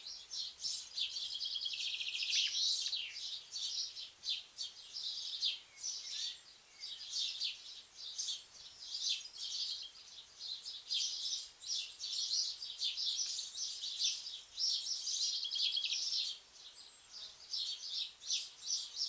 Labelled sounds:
House Sparrow (Passer domesticus)